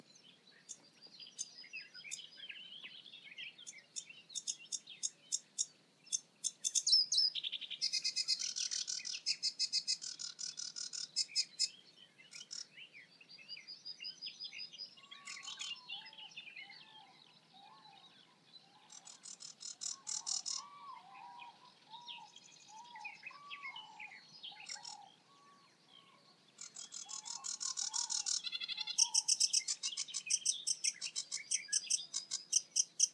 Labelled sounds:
Sedge Warbler (Acrocephalus schoenobaenus)
- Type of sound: song
- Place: Oder-Spree (near Storkow (Mark)), Brandenburg, Germany
- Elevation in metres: 40
- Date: 2021-06-17 04:28